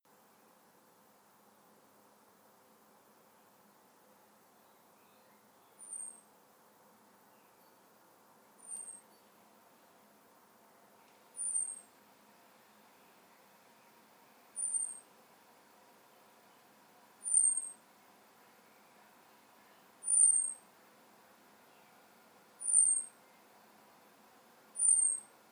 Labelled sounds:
European Robin (Erithacus rubecula)
- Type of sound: alarm call
- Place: Arnhem, Arnhem, Gelderland, Netherlands
- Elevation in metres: 40
- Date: 2017-03-03 09:08
- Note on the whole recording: very loud and clear